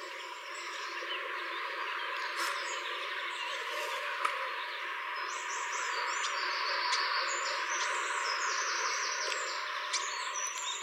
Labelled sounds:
Common Starling (Sturnus vulgaris)